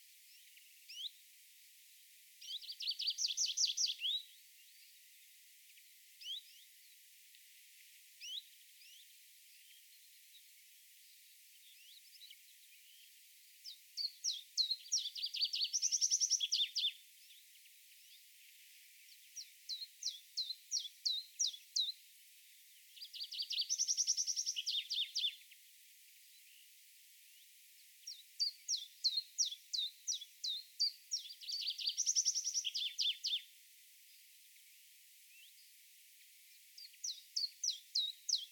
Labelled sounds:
Tree Pipit (Anthus trivialis)